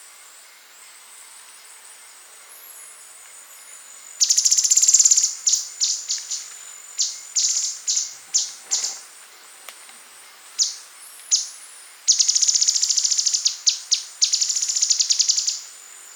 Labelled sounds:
Grey-headed Canary-flycatcher (Culicicapa ceylonensis)
- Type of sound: alarm call